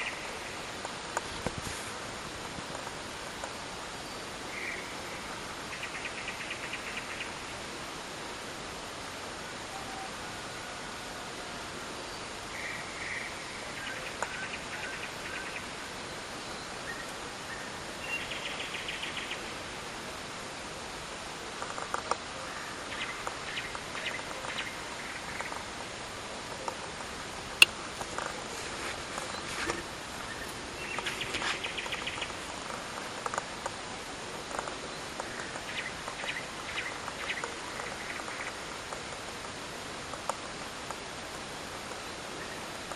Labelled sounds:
Thrush Nightingale (Luscinia luscinia)
- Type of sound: song